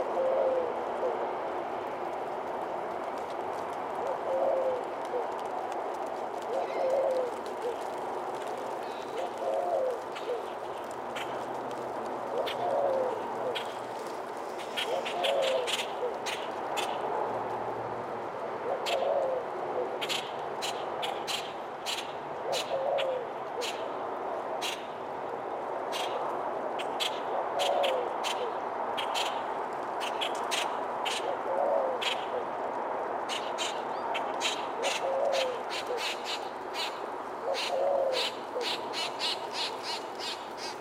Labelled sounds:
Eurasian Collared Dove (Streptopelia decaocto)